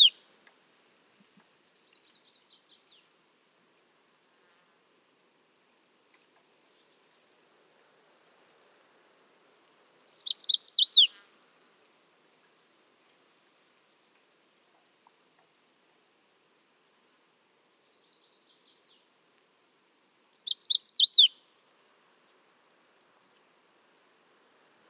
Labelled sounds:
Magnolia Warbler (Setophaga magnolia)
- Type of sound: song